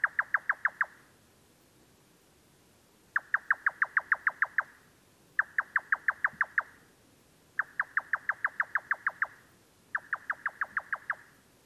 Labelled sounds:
Grey Nightjar (Caprimulgus jotaka)
- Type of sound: song